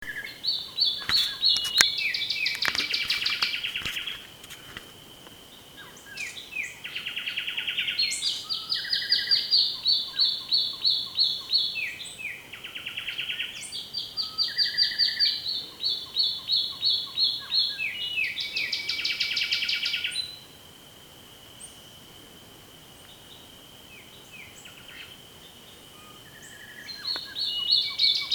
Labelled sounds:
Sepia-brown Wren (Cinnycerthia olivascens)
- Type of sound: song
- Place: Mesenia Santa Ines, Andes Antioquia, Colombia
- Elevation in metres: 2600
- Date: 2014-06-28 06:00